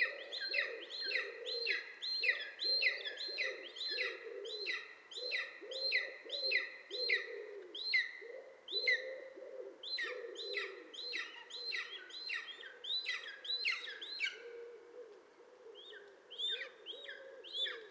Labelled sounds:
Golden Eagle (Aquila chrysaetos)
- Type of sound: begging call